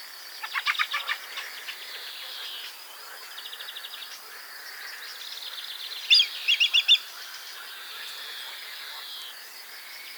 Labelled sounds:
Black Kite (Milvus migrans)